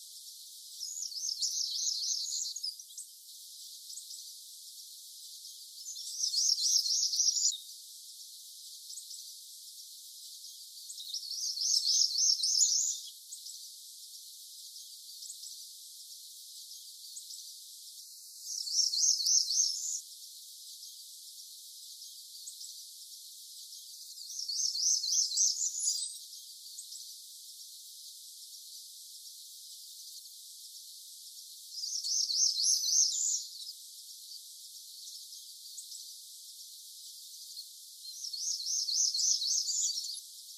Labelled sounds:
Northern Parula (Setophaga americana)
- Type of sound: song
- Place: 1, Charlotte (near Charlotte), Mecklenburg, North Carolina, United States
- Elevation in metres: 190
- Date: 2013-04-21 10:00